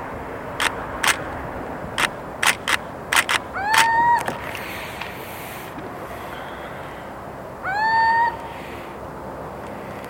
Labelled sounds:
Little Owl (Athene noctua)
- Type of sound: call